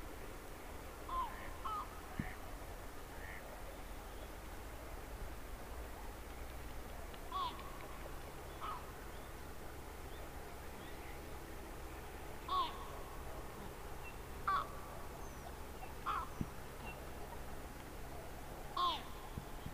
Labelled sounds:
Eurasian Bittern (Botaurus stellaris)
- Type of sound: nocturnal flight call